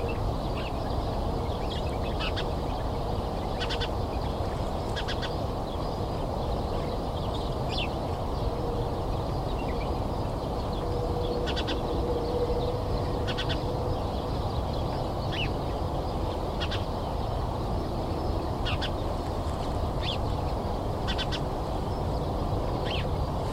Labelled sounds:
Spanish Sparrow (Passer hispaniolensis)
- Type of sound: call